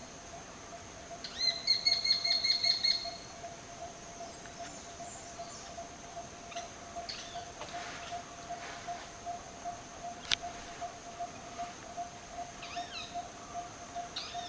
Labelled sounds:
Heart-spotted Woodpecker (Hemicircus canente)